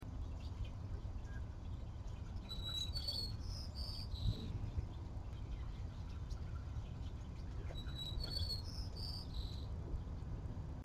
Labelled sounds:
White-crowned Sparrow (Zonotrichia leucophrys)
- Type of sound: song
- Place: Vista, San Diego County, California, United States
- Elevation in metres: 130
- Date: 2016-10-05 07:30
- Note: Thank you: White-crowned sparrow